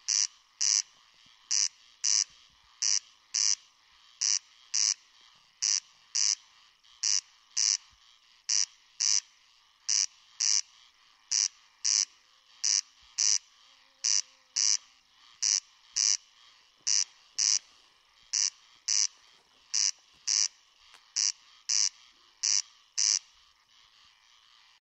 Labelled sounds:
Corn Crake (Crex crex)
- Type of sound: song